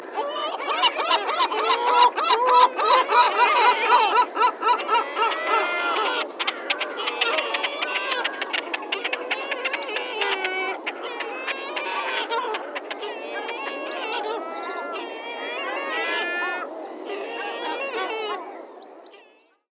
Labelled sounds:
Yellow-legged Gull (Larus michahellis)
- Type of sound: call
- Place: Fanel BE, Switzerland
- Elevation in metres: 420
- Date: 2014-03-28 18:00